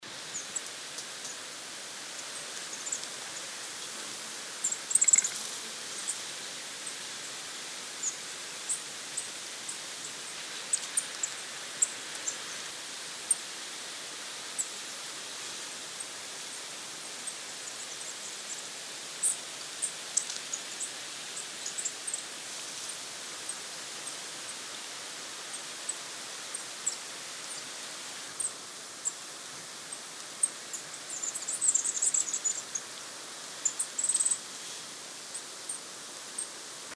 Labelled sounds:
Pearled Treerunner (Margarornis squamiger)
- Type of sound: call
- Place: Central Hidroeléctrica Corani, Chapare, Cochabamba, Bolivia
- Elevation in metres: 2810
- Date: 2021-02-23 14:50